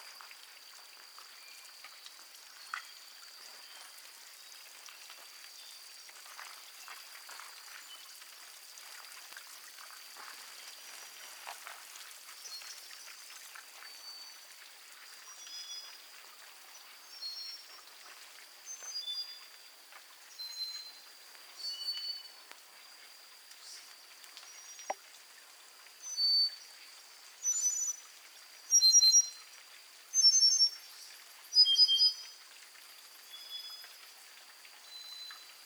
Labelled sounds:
Andean Solitaire (Myadestes ralloides)
- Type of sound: song